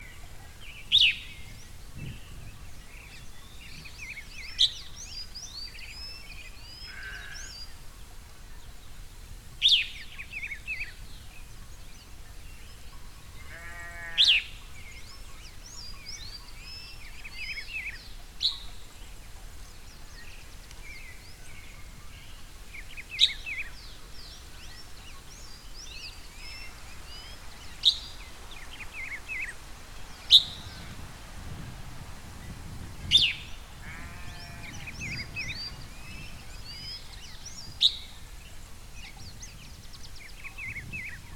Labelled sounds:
Chalk-browed Mockingbird (Mimus saturninus)